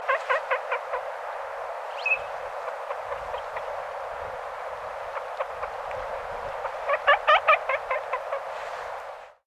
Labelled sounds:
Yellow-billed Teal (Anas flavirostris)
- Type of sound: call
- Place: Llanganuco lake area, Ancash, Peru
- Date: 2008-07-25 11:00
- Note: ID certainty 100%. (Archiv. tape 532 side A track 78 seq. A)